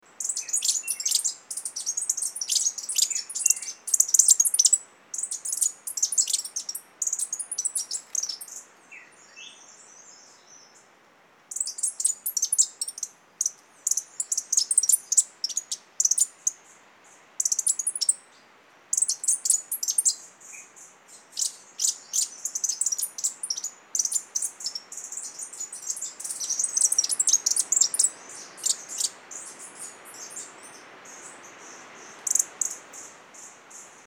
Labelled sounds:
Black-eared Warbler (Basileuterus melanotis)
- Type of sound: call, song
- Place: Curicancha Reserve, Monteverde, Puntarenas, Costa Rica
- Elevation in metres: 1500
- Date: 2019-02-07